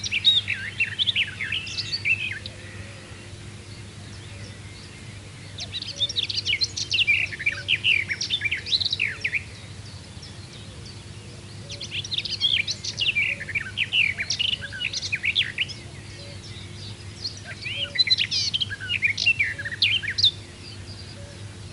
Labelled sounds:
Garden Warbler (Sylvia borin)
- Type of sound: song